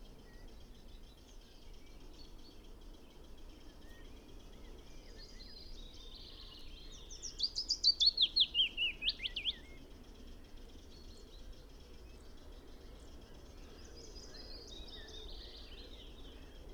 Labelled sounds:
Willow Warbler (Phylloscopus trochilus)
- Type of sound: song